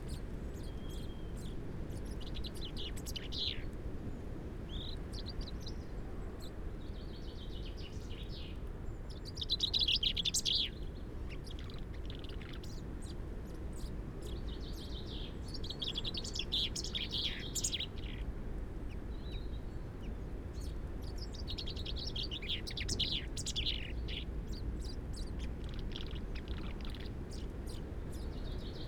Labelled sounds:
Common Chaffinch (Fringilla coelebs)